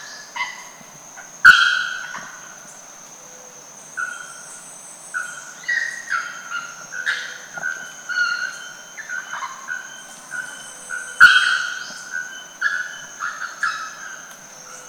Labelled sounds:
Bare-throated Bellbird (Procnias nudicollis)
- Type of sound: song